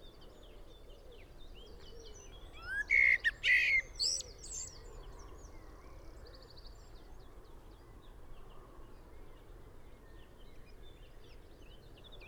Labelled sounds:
Common Blackbird (Turdus merula)
- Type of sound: song
- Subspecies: merula
- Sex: male
- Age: adult
- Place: Ryedale District (near West Lutton), North Yorkshire, England, United Kingdom
- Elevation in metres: 100
- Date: 2022-05-12 06:51
- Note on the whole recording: Blackbird song ... not edited ... back ground noise